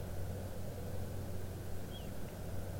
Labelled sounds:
Little Ringed Plover (Charadrius dubius)
- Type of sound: flight call
- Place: Chesterton, Cambridge, United Kingdom
- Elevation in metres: 10
- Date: 2017-07-15 01:30